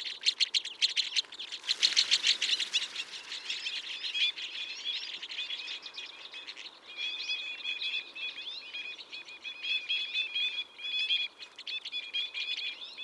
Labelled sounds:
Two-barred Crossbill (Loxia leucoptera)
- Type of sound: call